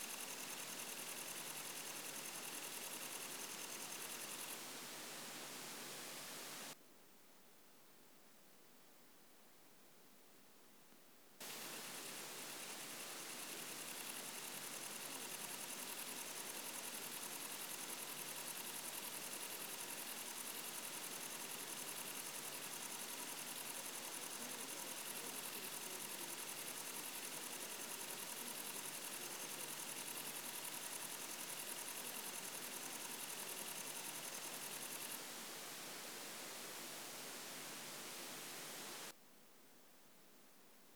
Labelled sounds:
Anelytra symfioma
- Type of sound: calling song